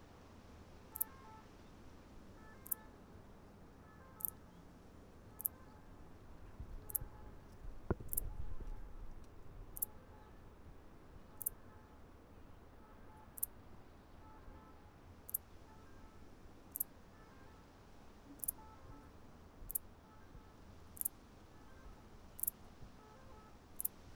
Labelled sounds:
Perez's Saddle Bush-cricke (Parasteropleurus perezii)
- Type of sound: calling song